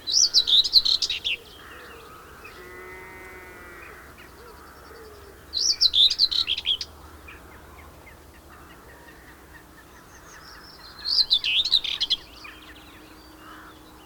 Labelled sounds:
Common Whitethroat (Curruca communis)
- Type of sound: song